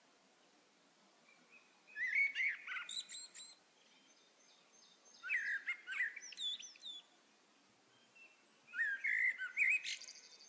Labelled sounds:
Common Blackbird (Turdus merula)
- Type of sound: song